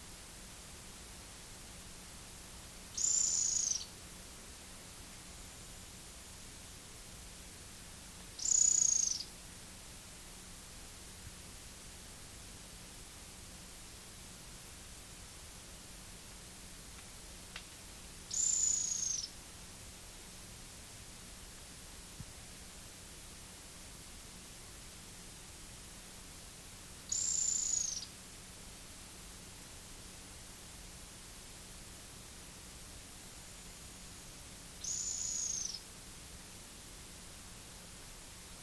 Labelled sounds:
Spotted Barbtail (Premnoplex brunnescens)